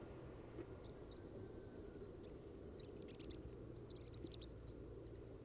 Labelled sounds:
Meadow Pipit (Anthus pratensis)
- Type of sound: flight call
- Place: Carolles, Manche, Normandie, France
- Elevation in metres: 70
- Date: 2021-09-21 09:30